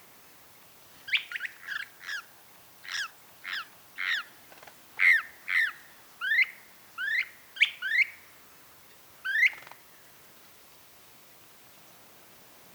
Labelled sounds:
Brown-crested Flycatcher (Myiarchus tyrannulus)
- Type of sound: call
- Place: Madera Canyon area, AZ, United States
- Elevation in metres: 1500
- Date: 2022-05-05 06:28